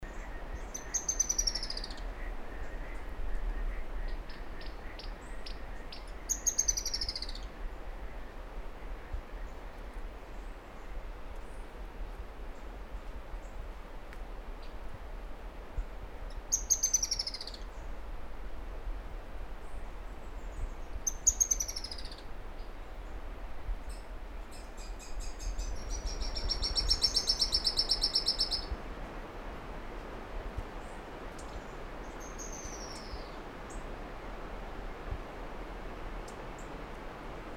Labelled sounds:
Streak-capped Spinetail (Cranioleuca hellmayri)
- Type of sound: song
- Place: Casa del Páramo (frente a Cebolletas), Sierra Nevada de Santa Marta, Ciénaga, Magdalena, Colombia
- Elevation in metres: 2396
- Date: 2015-12-13 11:00
- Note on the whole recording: 2 individuals December 2015 expedition to the highlands of the Sierra Nevada de Santa Marta to look for Blue-bearded Helmetcrest (Oxypogon cyanolaemus) My expedition photos clicking HERE Sebastian's expedition photos clicking HERE